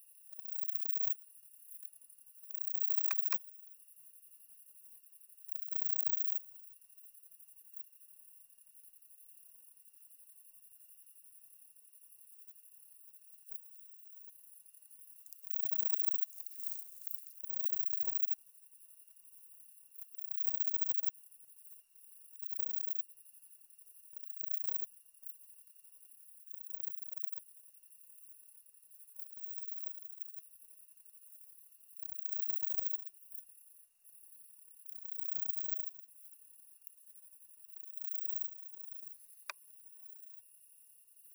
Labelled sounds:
Antaxius pedestris
- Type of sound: calling song
- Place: Arrondissement de Nice (near La Brigue), Alpes-Maritimes, Provence-Alpes-Côte d'Azur, France
- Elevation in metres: 1500
- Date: 2023-08-21 23:00